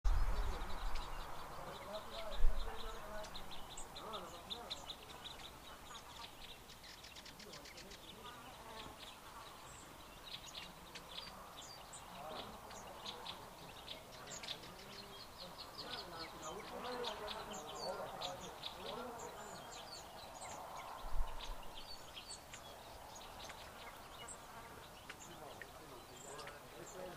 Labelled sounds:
Long-tailed Tit (Aegithalos caudatus)
- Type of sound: call
- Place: refugio de la serpiente, estepa, Sevilla, Andalucía, Spain
- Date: 2015-01-10